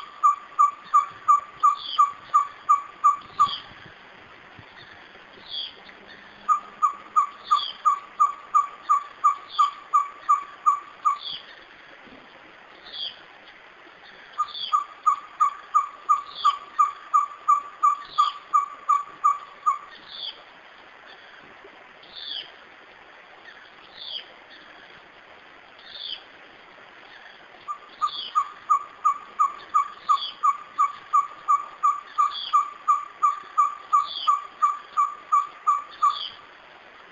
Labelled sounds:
Ferruginous Pygmy Owl (Glaucidium brasilianum)
- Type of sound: song